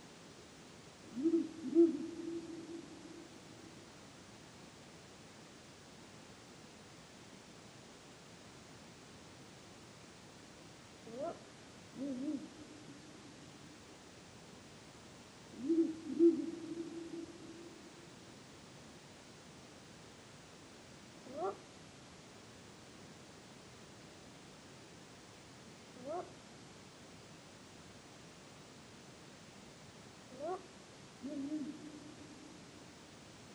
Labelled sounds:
Ural Owl (Strix uralensis)
- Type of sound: song